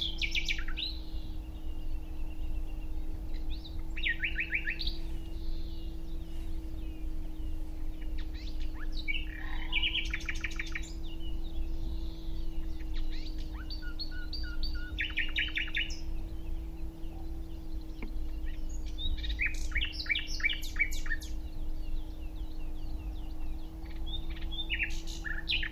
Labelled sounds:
Common Nightingale (Luscinia megarhynchos)
- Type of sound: song